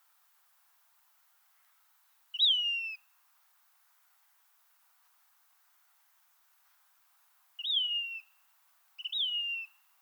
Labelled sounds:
Say's Phoebe (Sayornis saya)
- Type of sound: song